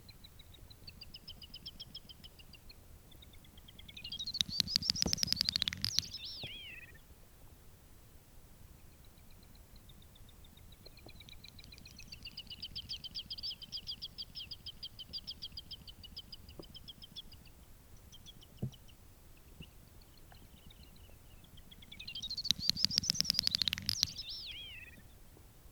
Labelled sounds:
Great Snipe (Gallinago media)
- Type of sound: song